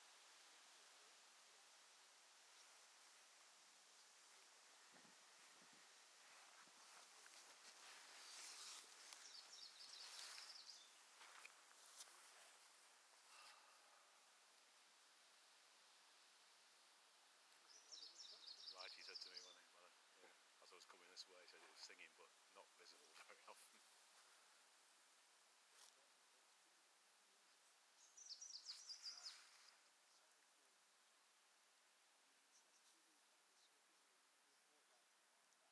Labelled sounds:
Greenish Warbler (Phylloscopus trochiloides)
- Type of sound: song